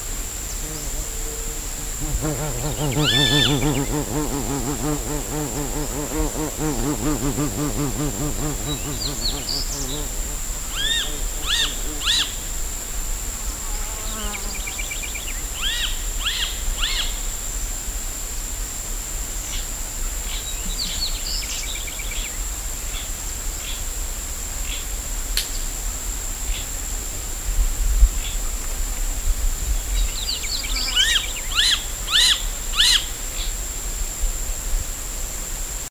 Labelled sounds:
Roadside Hawk (Rupornis magnirostris)
- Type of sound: call